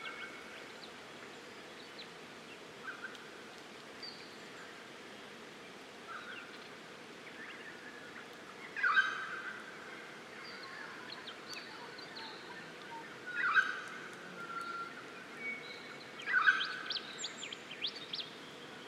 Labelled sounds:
Noisy Friarbird (Philemon corniculatus)